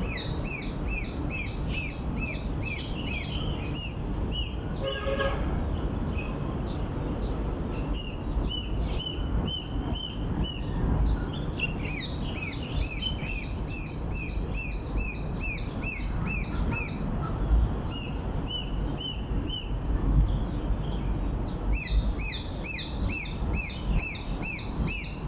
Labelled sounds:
Shikra (Accipiter badius)